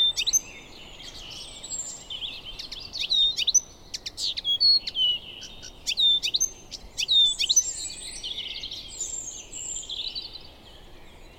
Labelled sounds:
Blyth's Reed Warbler (Acrocephalus dumetorum)
- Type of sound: song